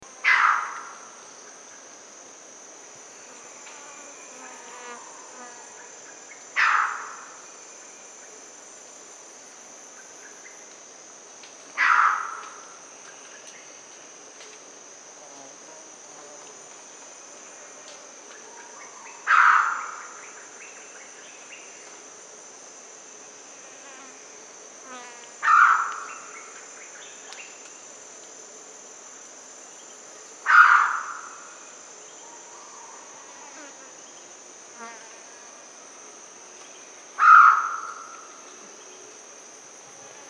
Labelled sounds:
Malayan Peacock-Pheasant (Polyplectron malacense)
- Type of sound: call
- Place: Taman Negara: Merapoh entrance road, Pahang, Malaysia
- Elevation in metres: 180
- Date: 2016-08-22 13:09